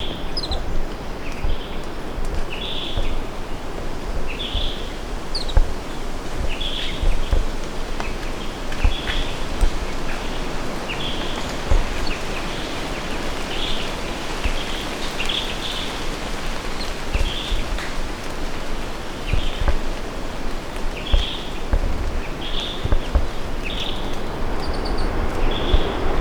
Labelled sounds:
Malagasy Kingfisher (Corythornis vintsioides)
- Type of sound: call
- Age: adult
- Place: Amber Mountain National Park, Madagascar
- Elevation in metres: 1100
- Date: 2020-10-20 17:40
- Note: Faster, almost trilled call